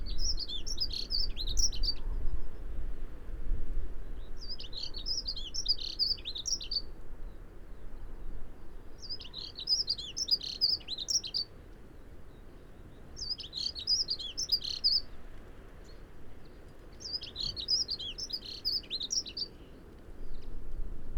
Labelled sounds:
Dunnock (Prunella modularis)
- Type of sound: song